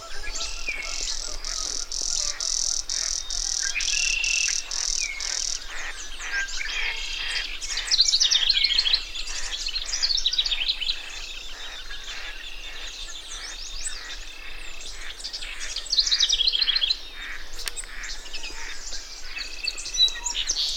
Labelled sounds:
Clay-colored Sparrow (Spizella pallida)
- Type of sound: song